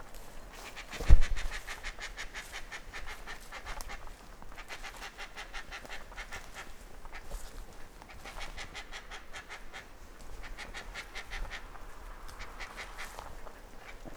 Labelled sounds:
Speckled Chachalaca (Ortalis guttata)
- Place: Florida District (near Pomacochas), Bongara, Amazonas, Peru
- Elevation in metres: 2100
- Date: 2021-12-16 16:00